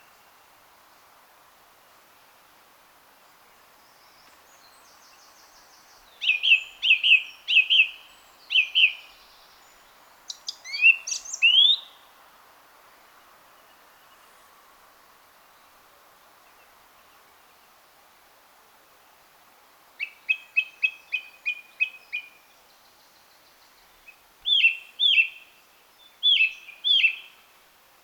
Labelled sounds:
Song Thrush (Turdus philomelos)
- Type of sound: song